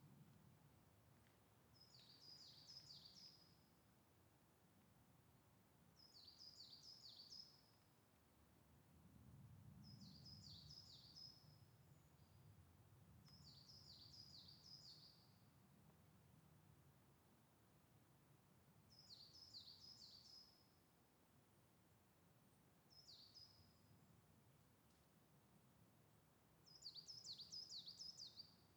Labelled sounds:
Coal Tit (Periparus ater)
- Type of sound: song